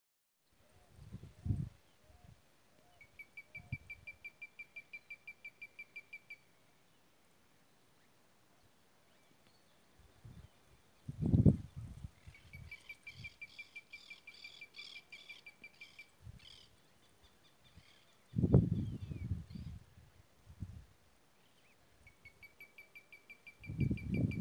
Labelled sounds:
Olive-crowned Crescentchest (Melanopareia maximiliani)
- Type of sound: call, song
- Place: Miramar, San Justo, Córdoba, Argentina
- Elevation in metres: 80
- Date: 2017-09-16 16:00
- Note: Cerca de la laguna en Miramar, provincia de Córdoba